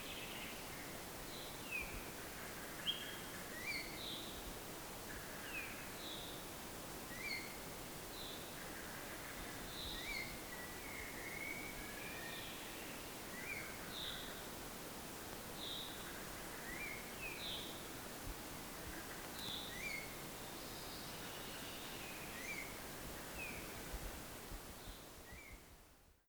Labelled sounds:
Azores Bullfinch (Pyrrhula murina)
- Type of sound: call